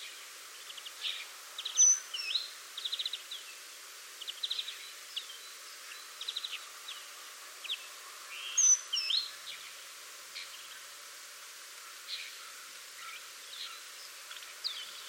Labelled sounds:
Snow Bunting (Plectrophenax nivalis)